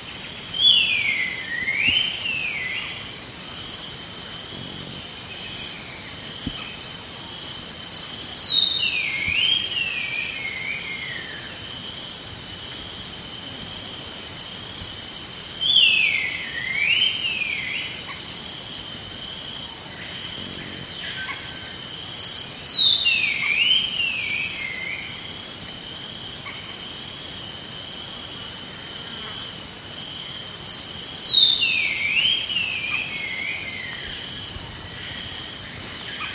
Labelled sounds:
Red-and-black Grosbeak (Periporphyrus erythromelas)
- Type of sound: song